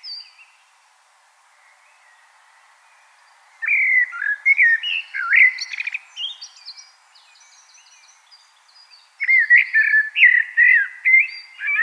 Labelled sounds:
Common Blackbird (Turdus merula)
- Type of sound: song